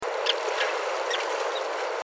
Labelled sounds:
Roseate Tern (Sterna dougallii)
- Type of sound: call
- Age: adult
- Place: Molhe da Pontinha, Funchal, Madeira, Portugal
- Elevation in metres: 0
- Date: 2009-07-31 20:51
- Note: Magnificent birds, at last!